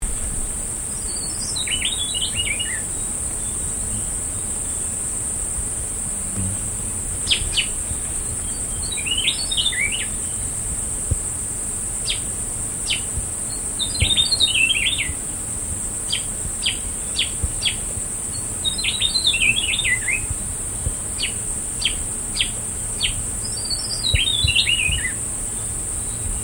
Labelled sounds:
Javan Tesia (Tesia superciliaris)
- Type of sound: call, song
- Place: Mt Merapi, Java, Indonesia
- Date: 1995-11-14 7:45